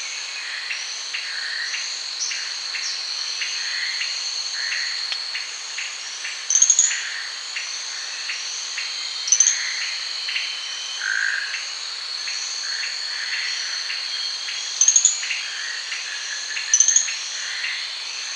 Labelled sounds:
Placid Greenbul (Phyllastrephus placidus)
- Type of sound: call